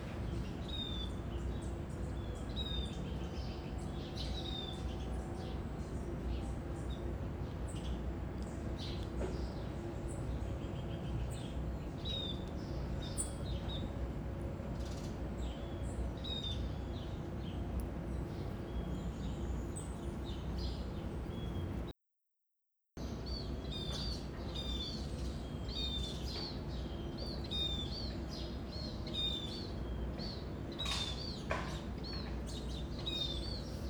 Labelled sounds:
Scaly-breasted Munia (Lonchura punctulata)
- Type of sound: call
- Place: Dajabón, Dajabón, Dominican Republic
- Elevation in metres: 0
- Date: 2022-04-26 07:00
- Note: Introduced. At least two birds calling on very different pitches